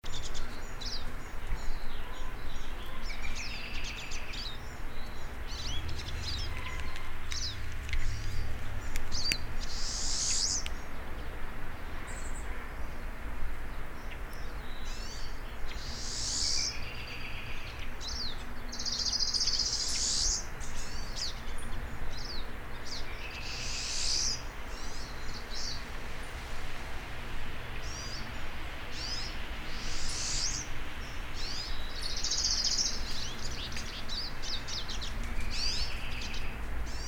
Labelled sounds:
Pine Siskin (Spinus pinus)
- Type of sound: song
- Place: Swan Lake, Victoria, Vancouver Island, BC, Canada
- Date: 2013-04-30 08:22